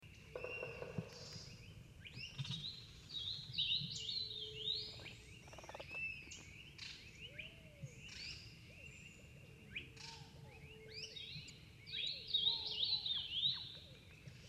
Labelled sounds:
Pale-billed Woodpecker (Campephilus guatemalensis)
- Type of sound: drumming
- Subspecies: nelsoni
- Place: Pichilingue Road, Sinaloa, Mexico
- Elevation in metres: 200
- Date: 2019-04-18 06:43